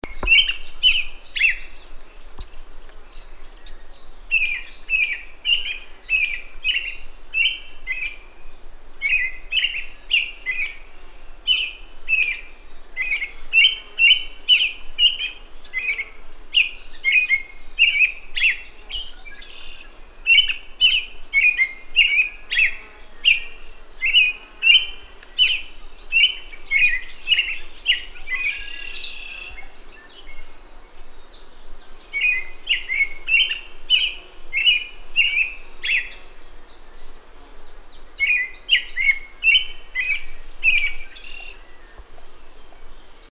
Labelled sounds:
American Robin (Turdus migratorius)
- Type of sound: song
- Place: 3 km south of Fishing Lake, SK, Canada
- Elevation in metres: 3
- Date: 2013-06-21 17:58